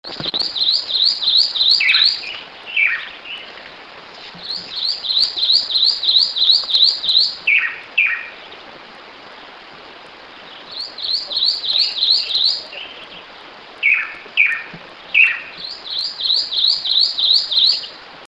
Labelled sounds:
Rufous-crowned Greenlet (Hylophilus poicilotis)
- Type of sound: song
- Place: APA Capivari Monos, São Paulo, SP, Brazil
- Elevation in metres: 800
- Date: 2008-11-16 09:15
- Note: spontaneous